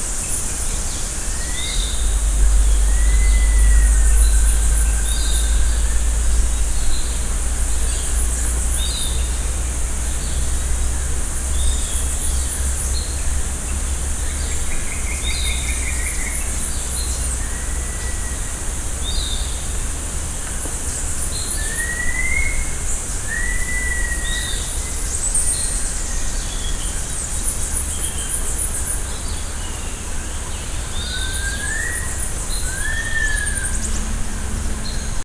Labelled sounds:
Barred Puffbird (Nystalus radiatus)
- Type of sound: song